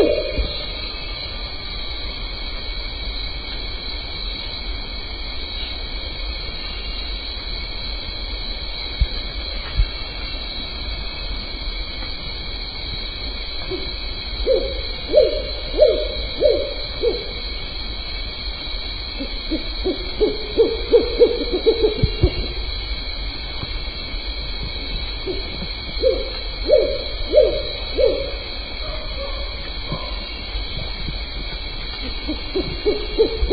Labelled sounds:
Mottled Owl (Strix virgata)